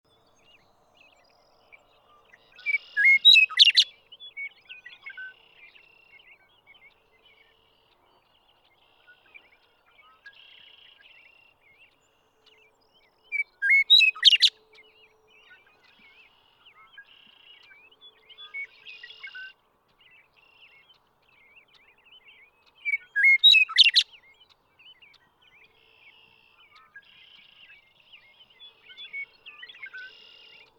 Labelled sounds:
Western Meadowlark (Sturnella neglecta)
- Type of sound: song
- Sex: male
- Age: adult
- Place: Burma Rd Fluddle, Dekalb County, Illinois, United States
- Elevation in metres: 220
- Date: 2021-04-18 06:20